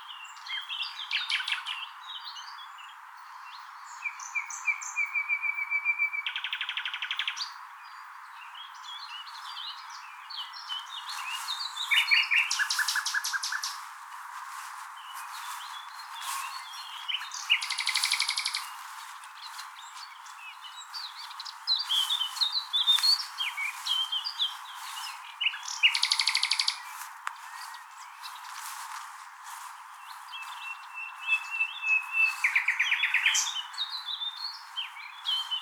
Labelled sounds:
Common Nightingale (Luscinia megarhynchos)
- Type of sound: song